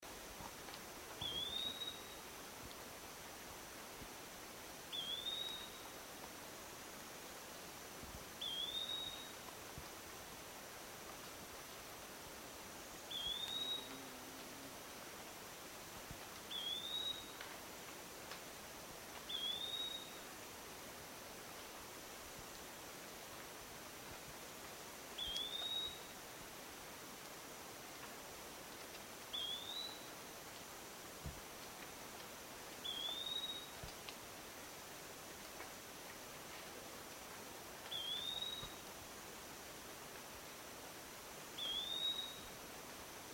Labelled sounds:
Eastern Wood Pewee (Contopus virens)
- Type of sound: song
- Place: Finca Fátima, Granada, Nicaragua
- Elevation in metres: 130
- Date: 2014-10-16 06:30